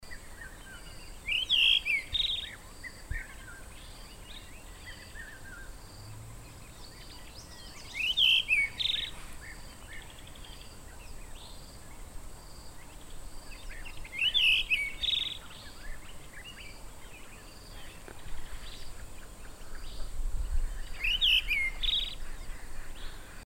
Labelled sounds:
Kurrichane Thrush (Turdus libonyana)
- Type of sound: song
- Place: Marloth Park, Mpumalanga, South Africa
- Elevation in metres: 240
- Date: 2018-11-17 07:00
- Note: Heard from some bushes. Flew away, size of a thrush. Reminded me of a Eastern Towhee song. Editing: Some amplification. Equipment: Olympus WS-822 digital recorder with internal microphone